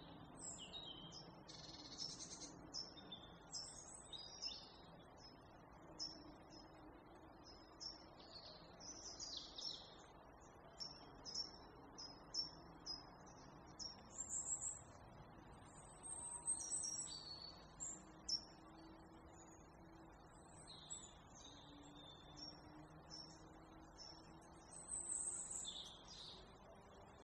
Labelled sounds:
Short-toed Treecreeper (Certhia brachydactyla)
- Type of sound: call